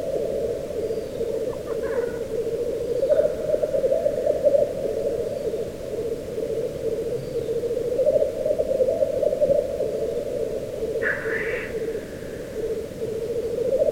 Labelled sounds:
Black Grouse (Lyrurus tetrix)
- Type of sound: song